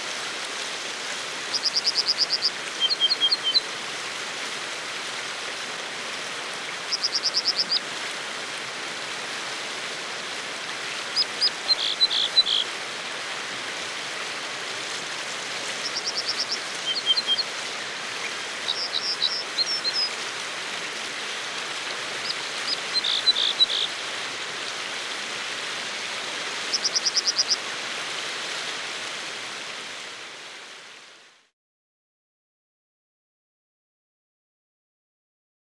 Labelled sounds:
American Dipper (Cinclus mexicanus)
- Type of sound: song